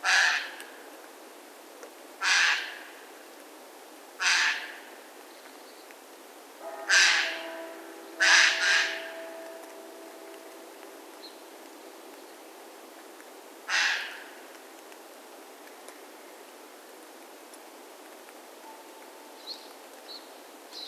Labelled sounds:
Eurasian Jay (Garrulus glandarius)
- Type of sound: call